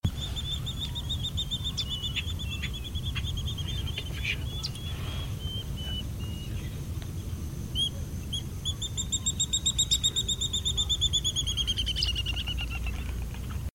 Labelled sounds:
Water Thick-knee (Burhinus vermiculatus)
- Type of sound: call
- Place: Port Elizabeth (near Despatch), Port Elizabeth, Eastern Cape, South Africa
- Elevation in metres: 60
- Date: 2015-03-15 14:30